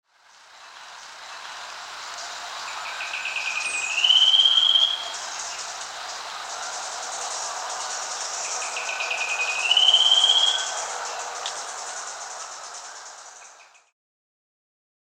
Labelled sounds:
Rufous-fronted Tailorbird (Orthotomus frontalis)
- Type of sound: song
- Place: Valencia, Mindanao, Philippines